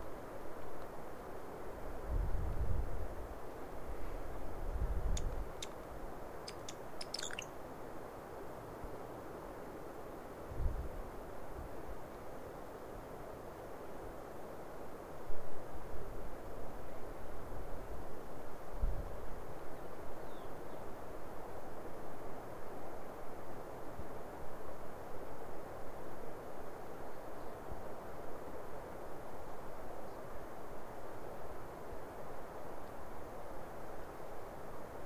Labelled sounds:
Hudson's Black Tyrant (Knipolegus hudsoni)
- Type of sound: song